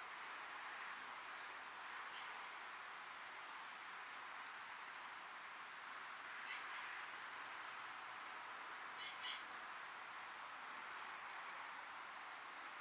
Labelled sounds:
Grey Heron (Ardea cinerea)
- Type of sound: flight call